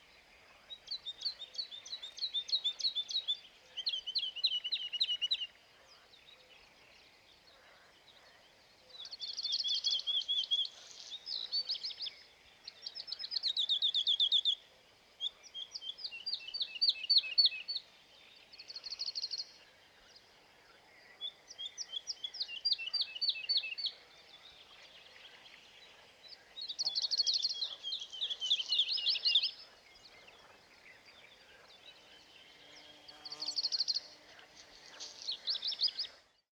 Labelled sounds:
Woodlark (Lullula arborea)
- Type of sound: song